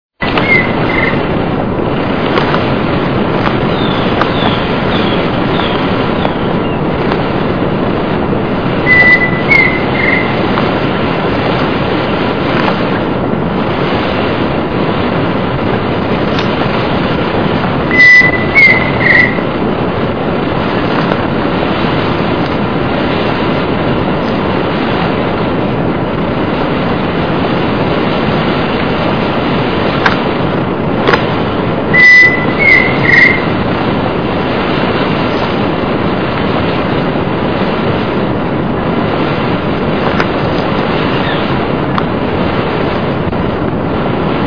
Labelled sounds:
Pheasant Cuckoo (Dromococcyx phasianellus)
- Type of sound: song
- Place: Tolima, Piedras. Hda El Chaco, Colombia
- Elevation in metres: 900
- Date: 2007-12-26 11:30